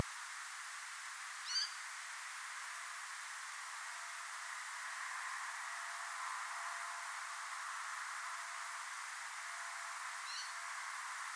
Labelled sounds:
Fieldfare (Turdus pilaris)
- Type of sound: flight call
- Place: Maarn, Utrechtse Heuvelrug, Utrecht, Netherlands
- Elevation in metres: 10
- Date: 2018-10-20 01:00